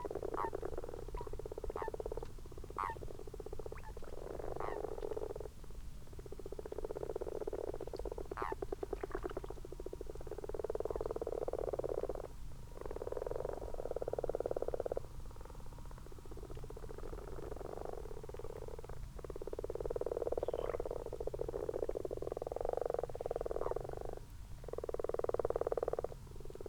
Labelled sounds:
Common Frog (Rana temporaria)
- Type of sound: advertisement call